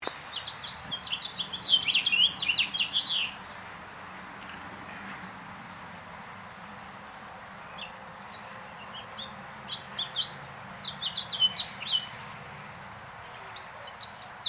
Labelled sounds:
House Finch (Haemorhous mexicanus)
- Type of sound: song
- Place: West Lucas (near Coralville), Johnson County, Iowa, United States
- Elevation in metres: 200
- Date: 2020-02-27 11:30